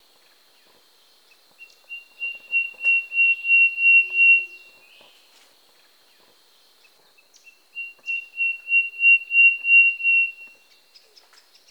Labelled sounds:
Papuan Treecreeper (Cormobates placens)
- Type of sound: song
- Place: Mingre, Arfak Mountains, Indonesia
- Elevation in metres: 1600
- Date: 2019-08-09 07:45